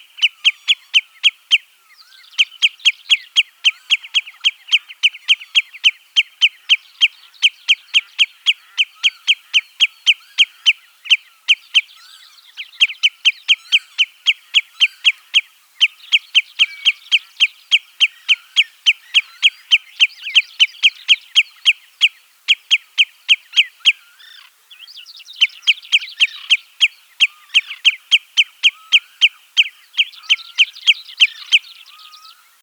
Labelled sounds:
Common Redshank (Tringa totanus)
- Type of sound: call